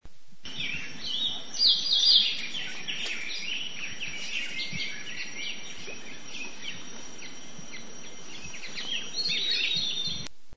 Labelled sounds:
Puff-backed Bulbul (Euptilotus eutilotus)
- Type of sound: song
- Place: Taman Negara, Pahang, Malaysia